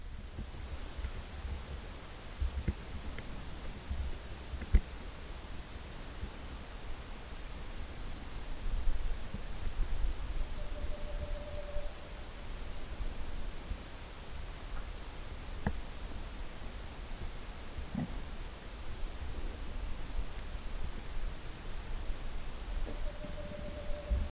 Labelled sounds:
Western Screech Owl (Megascops kennicottii)
- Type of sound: song
- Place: Little Belt Mountains, Dry Wolf Creek area, Judith Basin County, Montana, United States
- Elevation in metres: 1700
- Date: 2016-03-18 17:55